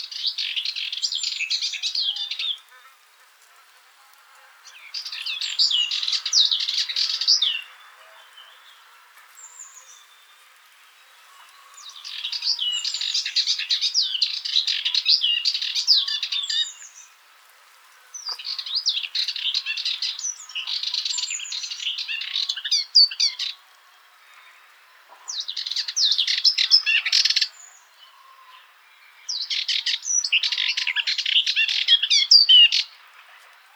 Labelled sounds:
Sardinian Warbler (Curruca melanocephala)
- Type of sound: song